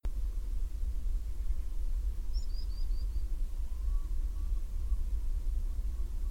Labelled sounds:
Common Sandpiper (Actitis hypoleucos)
- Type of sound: nocturnal flight call
- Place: Great Britain, North Yorkshire, England, United Kingdom
- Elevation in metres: 30
- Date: 2020-07-01 00:30